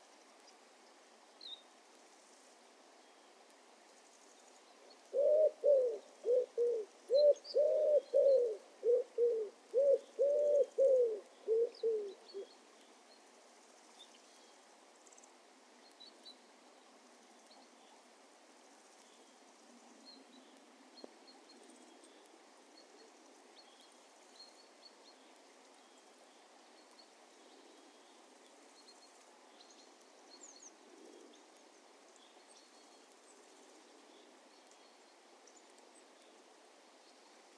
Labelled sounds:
Common Wood Pigeon (Columba palumbus)
- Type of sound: song